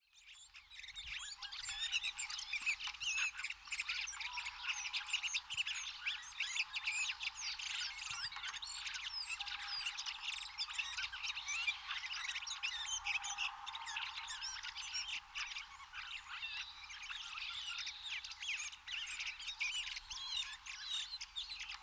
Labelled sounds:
Redwing (Turdus iliacus)
- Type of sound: song
- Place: Stift am Grenzbach/Nebelberg, Rohrbach, Oberösterreich, Austria
- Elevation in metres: 650
- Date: 2023-04-08 14:00